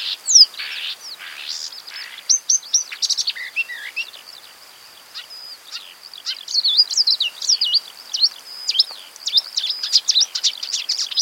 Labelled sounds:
Marsh Warbler (Acrocephalus palustris)
- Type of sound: song